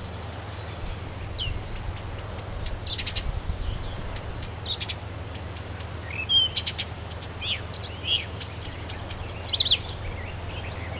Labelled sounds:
Blyth's Reed Warbler (Acrocephalus dumetorum)
- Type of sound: song